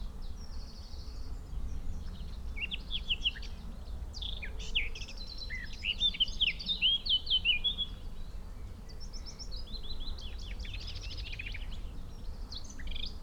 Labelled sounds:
Eurasian Blackcap (Sylvia atricapilla)
- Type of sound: song